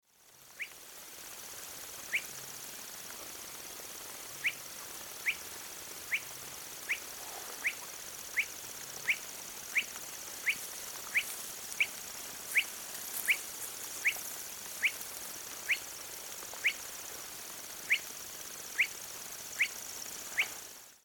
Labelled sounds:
Spotted Crake (Porzana porzana)
- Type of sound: song
- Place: Tunkinskiy rayon, Buryatia, Russian Federation
- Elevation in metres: 700
- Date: 2010-06-06 23:00